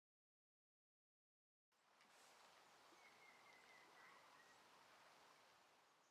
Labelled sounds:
Grey-headed Woodpecker (Picus canus)
- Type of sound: song
- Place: Tierp Municipality, Uppsala County, Sweden
- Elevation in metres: 40
- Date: 2021-10-13 08:14